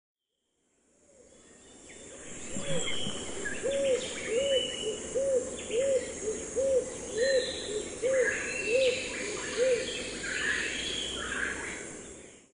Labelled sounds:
Crimson-crowned Fruit Dove (Ptilinopus porphyraceus)
- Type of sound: song
- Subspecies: fasciatus
- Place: Upolu, Vailima, Villa Vailima, Western Samoa
- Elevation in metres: 190
- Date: 2012-07-13 14:51
- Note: Bird singing from top strata on edge of secondary forest. Recording equipment: Telinga Pro 7 Stereo Dat mic, Sounddevices 702